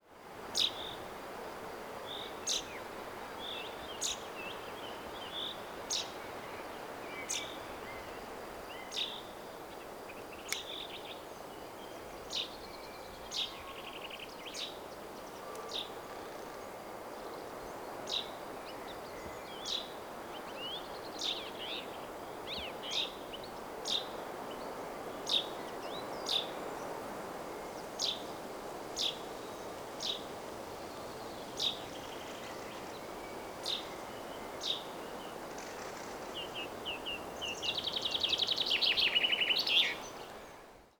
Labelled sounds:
Common Chaffinch (Fringilla coelebs)
- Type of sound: call
- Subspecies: coelebs
- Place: Noalhac, Lozère, Languedoc-Roussillon Midi-Pyrénées, France
- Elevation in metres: 1200
- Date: 2016-06-25 20:05
- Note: Same bird as XC333198